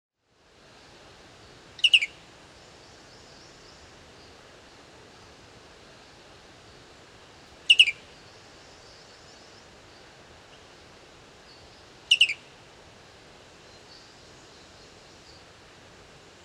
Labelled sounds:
Black-and-yellow Grosbeak (Mycerobas icterioides)
- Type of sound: call
- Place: Overa, Jammu and Kashmir, India
- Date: 2019-06-25 9:18